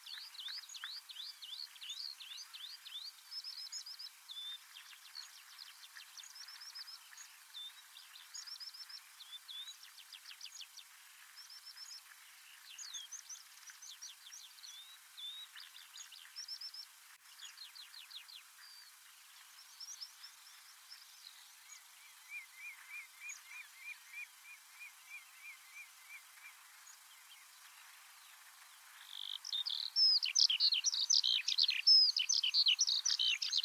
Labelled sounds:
Eurasian Skylark (Alauda arvensis)
- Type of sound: song